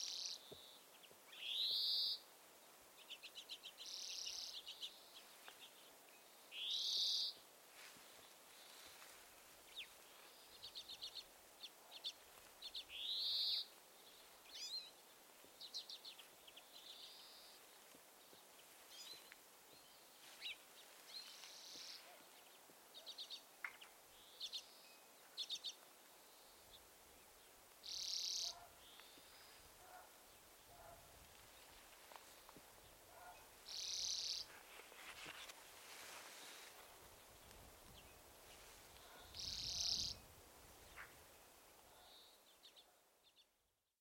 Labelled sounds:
Arctic Redpoll (Acanthis hornemanni)